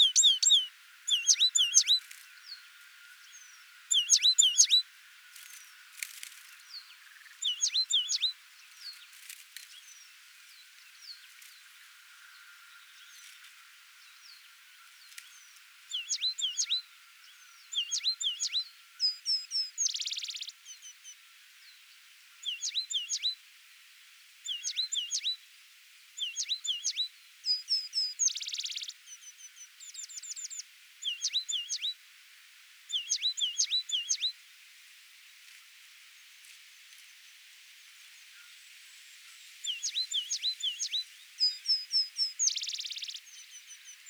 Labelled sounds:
Eurasian Penduline Tit (Remiz pendulinus)
- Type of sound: song